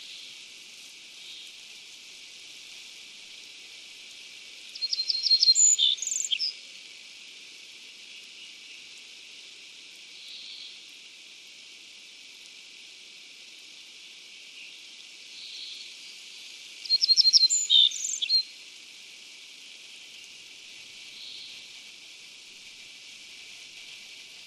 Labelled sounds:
Little Bunting (Emberiza pusilla)
- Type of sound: song